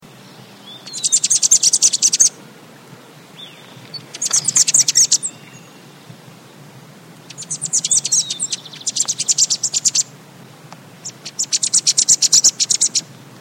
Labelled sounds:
Tamarugo Conebill (Conirostrum tamarugense)
- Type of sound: song
- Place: Tile, Chile
- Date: 1997-11-20 8:37